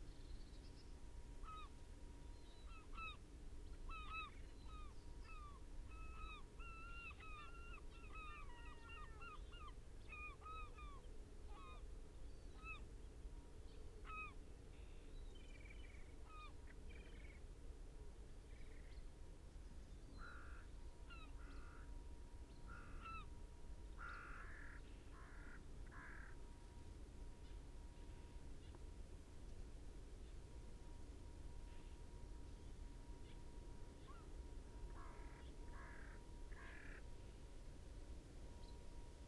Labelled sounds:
European Herring Gull (Larus argentatus)